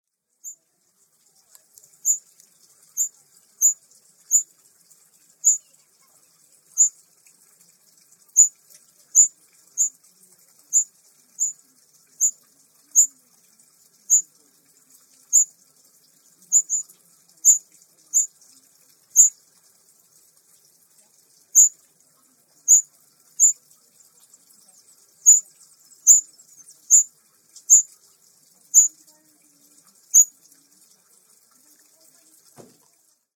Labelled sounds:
Yellow Bishop (Euplectes capensis)
- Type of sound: call
- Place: Kagga Kamma PNR, Western Cape, South Africa
- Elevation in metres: 1100
- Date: 2017-09-28 10:00
- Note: A male in breeding plumage just sitting in the canopy of a small tree, making this very high-pitched squeak. A water fountain in the background adds some noise